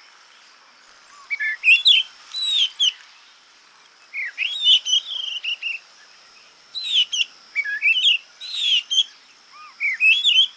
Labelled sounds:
Rufous-necked Laughingthrush (Pterorhinus ruficollis)